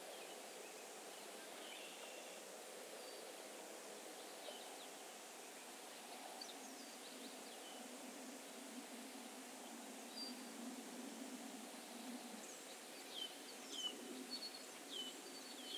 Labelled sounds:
Virginia Rail (Rallus limicola)
- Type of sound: call